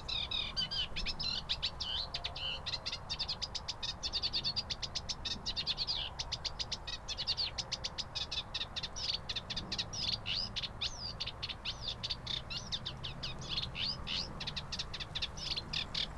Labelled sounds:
Eurasian Reed Warbler (Acrocephalus scirpaceus)